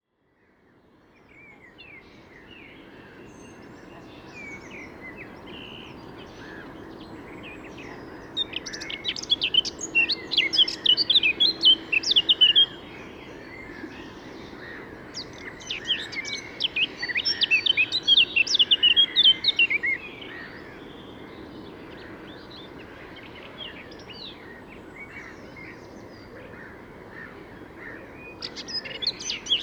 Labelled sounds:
Garden Warbler (Sylvia borin)
- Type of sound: song
- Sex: male
- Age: adult
- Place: Fysingen, Sigtuna Municipality, Stockholms län, Sweden
- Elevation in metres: 0
- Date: 2023-05-21 07:00